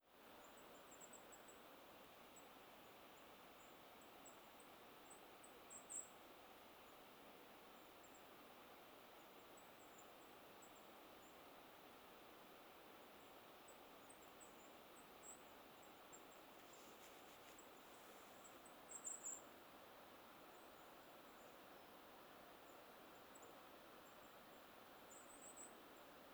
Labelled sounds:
Goldcrest (Regulus regulus)
- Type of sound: call
- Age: adult
- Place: Canedo, Ribeira de Pena, Vila Real, Portugal
- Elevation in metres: 480
- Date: 2024-01-28 11:00
- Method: in the hand